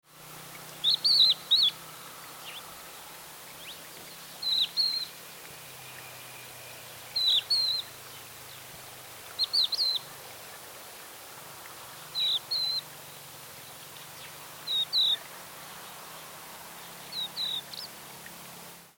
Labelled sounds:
Crested Lark (Galerida cristata)
- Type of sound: flight call
- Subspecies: meridionalis
- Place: Ayvalık, Turkey
- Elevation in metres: 45
- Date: 2006-10-24 08:00